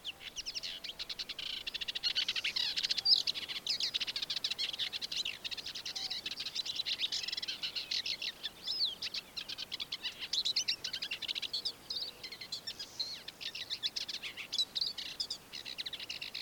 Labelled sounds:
Sykes's Warbler (Iduna rama)
- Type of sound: song